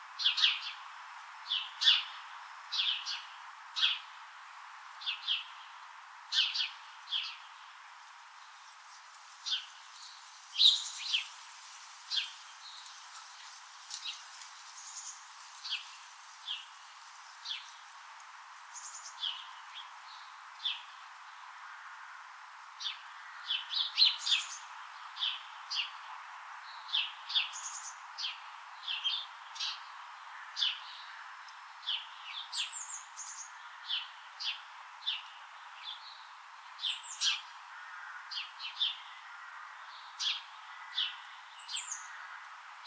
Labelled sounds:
House Sparrow (Passer domesticus)
- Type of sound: call